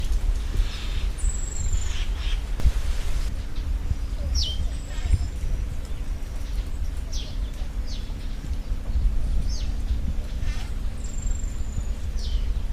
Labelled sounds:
Plain-breasted Piculet (Picumnus castelnau)
- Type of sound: call?
- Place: Riverisland opposite of Iquitos, Loreto, Peru
- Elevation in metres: 0
- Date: 2006-10-08 09:00
- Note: Nice bird, seen in Salix sp?